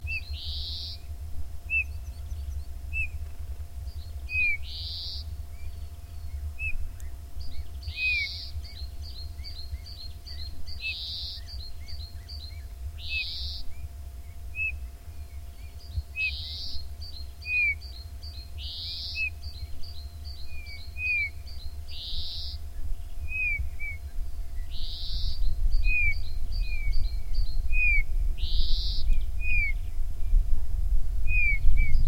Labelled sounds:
Eurasian Bullfinch (Pyrrhula pyrrhula)
- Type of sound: call
- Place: Hansmyra, Norway
- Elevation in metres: 30
- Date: 2010-03-27
- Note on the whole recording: Behringer C2, telinga parabol -3C